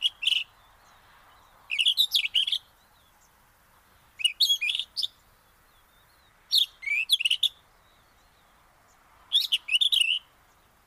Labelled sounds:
Rufous-tailed Scrub Robin (Cercotrichas galactotes)
- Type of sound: song